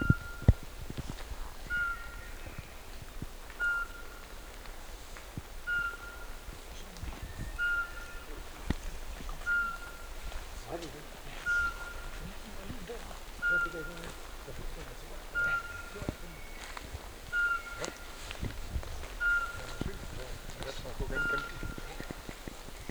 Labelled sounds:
Eurasian Pygmy Owl (Glaucidium passerinum)
- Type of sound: song
- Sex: male
- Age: adult
- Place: Gludsted Plantage, Denmark
- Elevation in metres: 80
- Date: 2023-03-04 18:18
- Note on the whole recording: Spruce forest. About 40 persons around listening to the owl